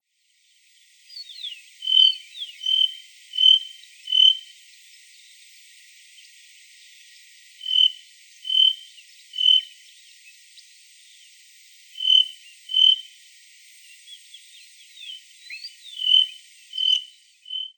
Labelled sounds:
Barred Wren-Warbler (Calamonastes fasciolatus)
- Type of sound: call
- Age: adult
- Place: City of Matlosana (near Klerksdorp), Southern DC, North West, South Africa
- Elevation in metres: 1400
- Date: 2020-12-05 15:30
- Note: Calling from thorn tree